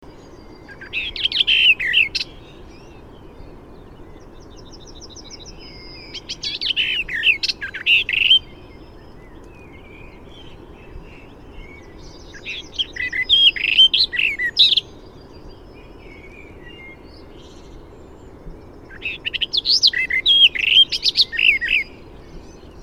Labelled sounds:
Barred Warbler (Sylvia nisoria)
- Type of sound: song
- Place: Sent GR, Switzerland
- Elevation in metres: 1500
- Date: 2005-06-20 06:00